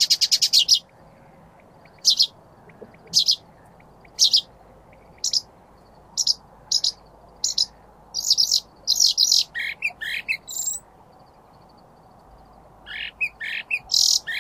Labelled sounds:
Marsh Warbler (Acrocephalus palustris)
- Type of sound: song